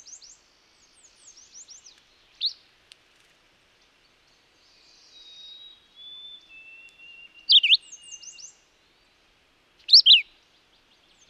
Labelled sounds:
Philadelphia Vireo (Vireo philadelphicus)
- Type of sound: song